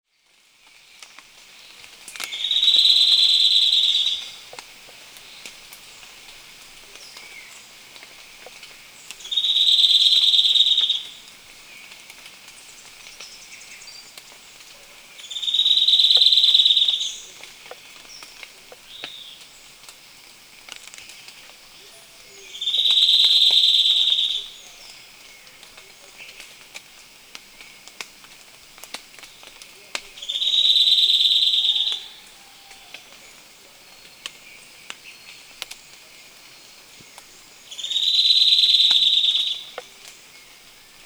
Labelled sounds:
Scalloped Antbird (Myrmoderus ruficauda)
- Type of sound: canto
- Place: RPPN Pedra D'Anta, Lagoa dos Gatos-PE, Pernambuco, Brazil
- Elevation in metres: 595
- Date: 2017-06-09 06:40